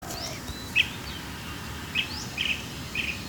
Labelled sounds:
Blue-tailed Bee-eater (Merops philippinus)
- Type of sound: flight call
- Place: Tambon Sai Ma, Amphoe Mueang Nonthaburi, Chang Wat Nonthaburi, Thailand
- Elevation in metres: 10
- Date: 2018-01-23 15:00